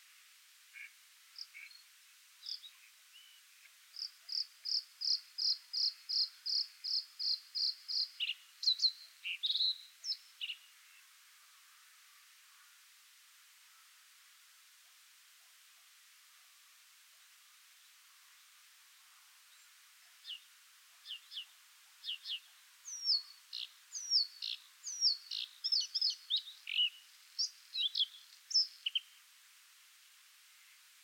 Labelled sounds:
Bluethroat (Luscinia svecica)
- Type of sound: song